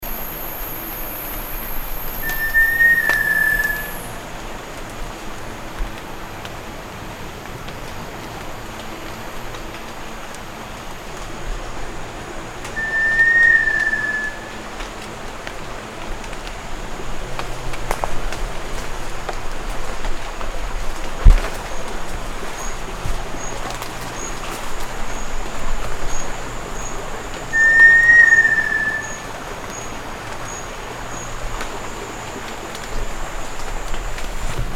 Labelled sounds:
Little Tinamou (Crypturellus soui)
- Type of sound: song
- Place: Amigos de Osa, Piro, Peninsula de Osa, Puntarenas, Costa Rica
- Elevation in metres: 30
- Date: 2009-07-18